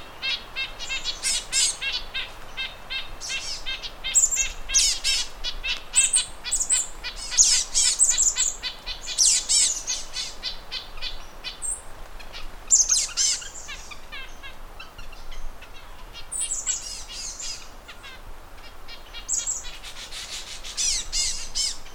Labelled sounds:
Red-breasted Nuthatch (Sitta canadensis)